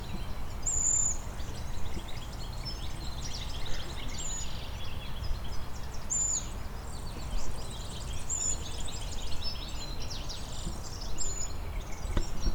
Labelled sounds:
Short-toed Treecreeper (Certhia brachydactyla)
- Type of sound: begging call
- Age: juvenile
- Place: Yeniçağa, Bolu Province, Turkey
- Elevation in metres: 1000
- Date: 2014-05-03 12:30